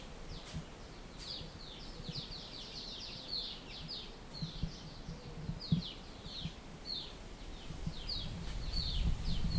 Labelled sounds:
Vanuatu White-eye (Zosterops flavifrons)
- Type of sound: song
- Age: adult
- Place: Nusemetu conservation area, Vanuatu
- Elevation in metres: 240
- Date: 2020-09-12 09:30